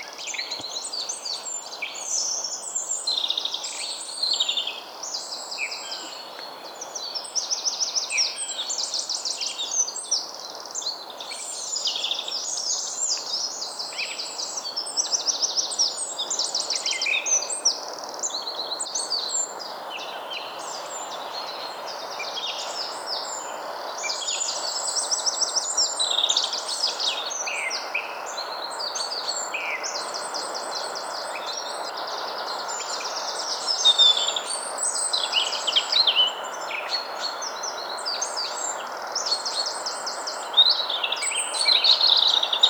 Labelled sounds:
European Robin (Erithacus rubecula)
- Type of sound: song